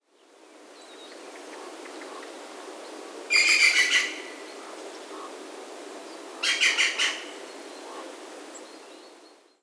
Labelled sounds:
European Green Woodpecker (Picus viridis)
- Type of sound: call
- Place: Gmina Białośliwie (near Dębówko Nowe), Powiat pilski, wielkopolskie, Poland
- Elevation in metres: 90
- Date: 2019-08-22 07:13
- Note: Orchards and groups of trees on the edge of Noteć river valley, high pass filter 300 Hz 48 dB, ZOOM H1